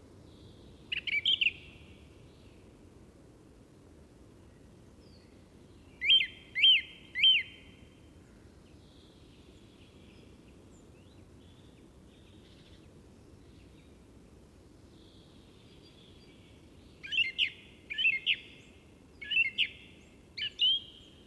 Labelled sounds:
Song Thrush (Turdus philomelos)
- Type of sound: song